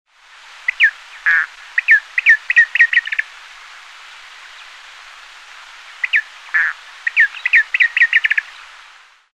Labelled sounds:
Many-colored Rush Tyrant (Tachuris rubrigastra)
- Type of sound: song
- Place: La Verdosa, 25 de Mayo, Buenos Aires, Argentina
- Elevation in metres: 25
- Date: 2001-10-20